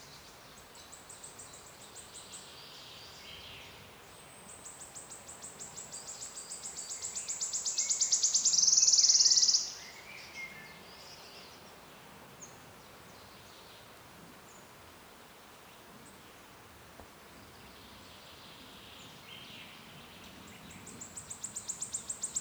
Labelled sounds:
Wood Warbler (Phylloscopus sibilatrix)
- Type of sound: song